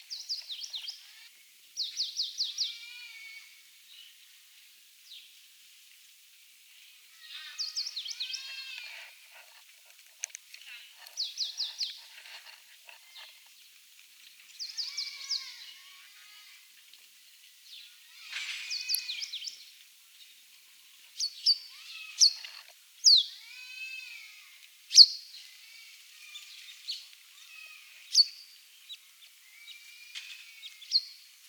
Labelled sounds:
African Pied Wagtail (Motacilla aguimp)
- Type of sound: call, flight call, song
- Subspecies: vidua
- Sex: male
- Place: Oke-Eri/Ogbogbo, Ijebu ode, Ogun State, Nigeria
- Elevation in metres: 120
- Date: 2018-02-02 08:00
- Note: song and calls of a male, flying off and calling in the end